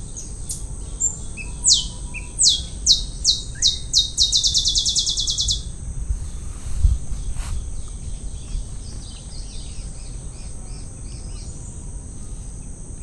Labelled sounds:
Olive Sparrow (Arremonops rufivirgatus)
- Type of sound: song